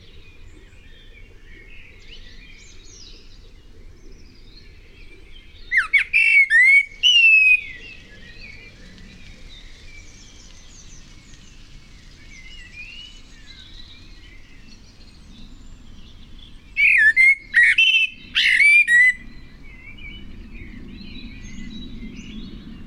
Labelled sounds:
Common Blackbird (Turdus merula)
- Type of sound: song